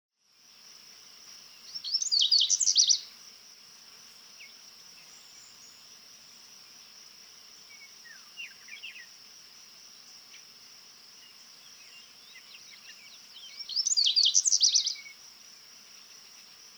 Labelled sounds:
Lazuli Bunting (Passerina amoena)
- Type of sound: song
- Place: National Bison Range, Dixon, Montana, United States
- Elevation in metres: 1300
- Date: 2011-06-04 18:22